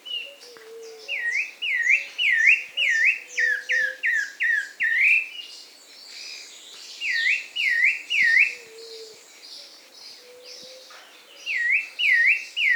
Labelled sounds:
Pale-breasted Thrush (Turdus leucomelas)
- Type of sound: song
- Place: Mana Dulce, Cundinamarca, Colombia
- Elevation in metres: 380
- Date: 2020-04-02 14:00
- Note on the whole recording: same ind. as XC540976